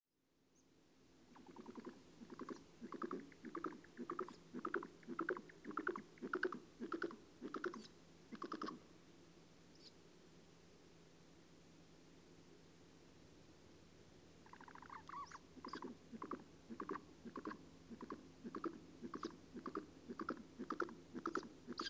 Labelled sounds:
Great Grey Owl (Strix nebulosa)
- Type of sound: begging call
- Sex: female
- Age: juvenile
- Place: Västra Götalands län, Sweden
- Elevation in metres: 90
- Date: 2017-05-18 01:35